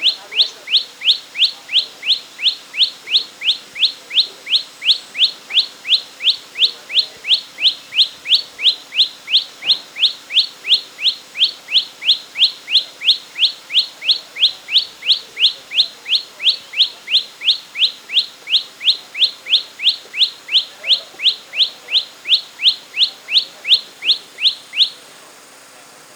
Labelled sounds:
Little Spiderhunter (Arachnothera longirostra)
- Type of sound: song